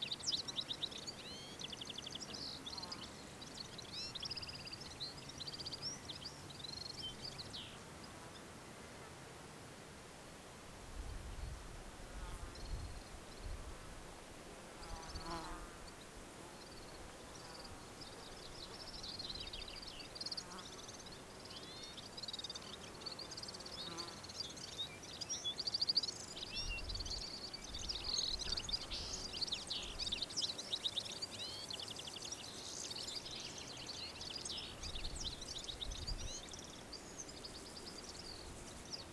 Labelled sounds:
Red-fronted Serin (Serinus pusillus)
- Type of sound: song